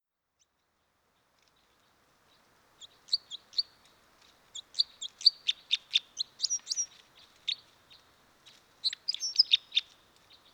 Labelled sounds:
Red Crossbill (Loxia curvirostra)
- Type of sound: song
- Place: Skäggheden, Falun Municipality, Dalarnas län, Sweden
- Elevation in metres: 160
- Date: 2021-10-31 12:00